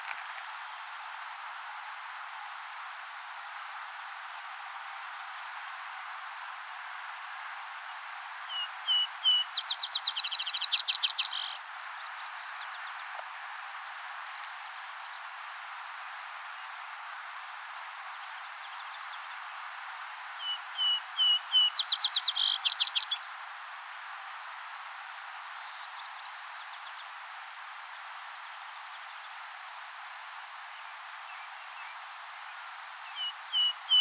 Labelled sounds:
Vesper Sparrow (Pooecetes gramineus)
- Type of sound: song